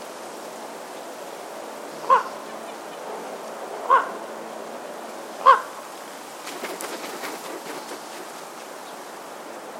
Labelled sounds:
Northern Raven (Corvus corax)
- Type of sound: call
- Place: Bishop, Inyo County, California, United States
- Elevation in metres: 1300
- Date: 2015-11-28 09:50
- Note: High pass filter ran and amplified. Possibly same individual as XC294189 and background of XC294191 (several birds in area made it hard to be certain if it was the same individual or not). Suburban area along a creek where they feed in backyard